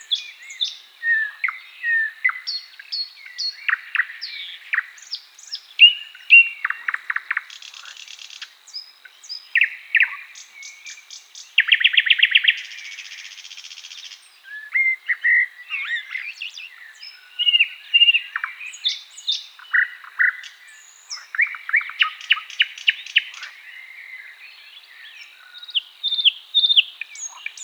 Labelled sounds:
Thrush Nightingale (Luscinia luscinia)
- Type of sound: song